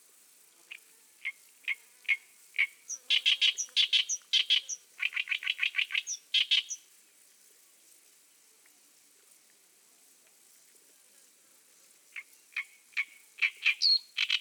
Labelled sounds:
Oriental Reed Warbler (Acrocephalus orientalis)
- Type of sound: song